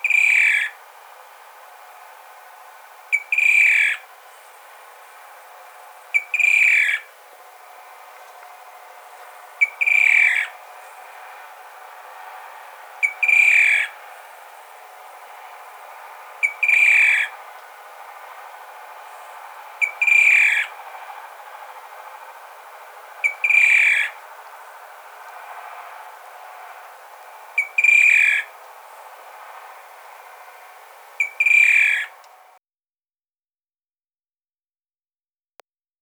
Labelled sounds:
Chachapoya Antpitta (Grallaria gravesi)
- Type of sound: song